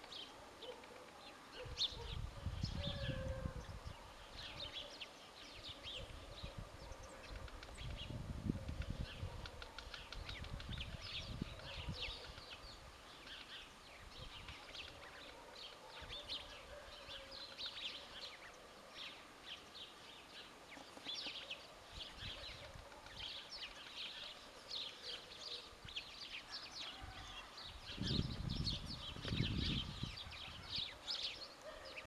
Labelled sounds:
Eurasian Tree Sparrow (Passer montanus)